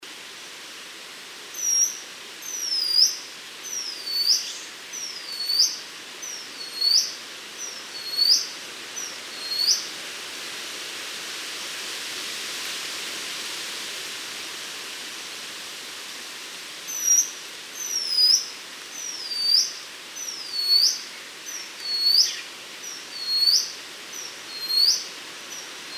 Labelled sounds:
Brazilian Laniisoma (Laniisoma elegans)
- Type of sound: song
- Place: Reserva Ecológica de Guapiaçu, RJ, Brazil
- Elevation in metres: 120
- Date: 2006-11-01 08:28
- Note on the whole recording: humid forest - two cuts, natural and after playback